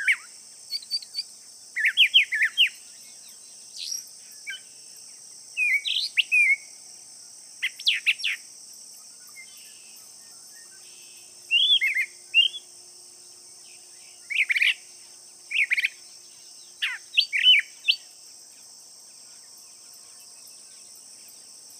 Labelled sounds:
Brown Thrasher (Toxostoma rufum)
- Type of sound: song